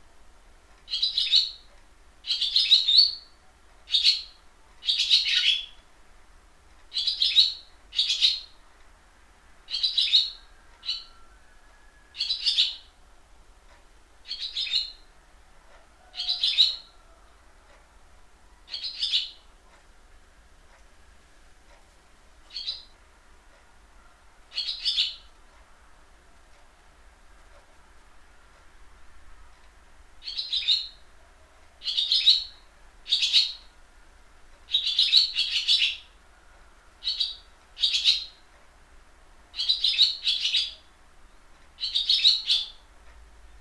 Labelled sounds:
Barn Swallow (Hirundo rustica)